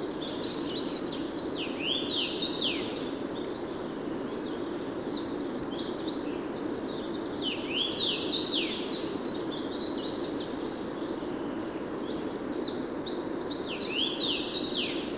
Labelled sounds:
Oriental Cuckoo (Cuculus optatus)
- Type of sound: song